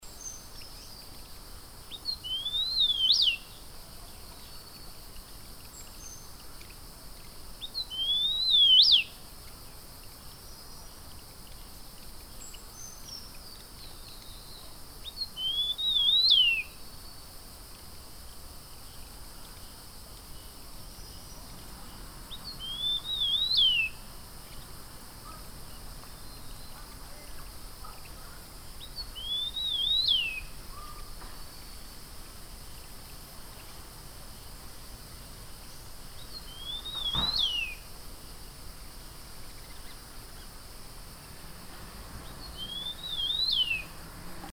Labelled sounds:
Sunda Bush Warbler (Horornis vulcanius)
- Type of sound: song
- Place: Mount Kinabalu, Sabah, Borneo, Malaysia
- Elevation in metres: 1700
- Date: 2009-03-20 08:55
- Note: Along Power Station road, near Timpohon Gate. Different individual than XC36295 and XC36296 (sounding slightly abberrant), a bit further down the road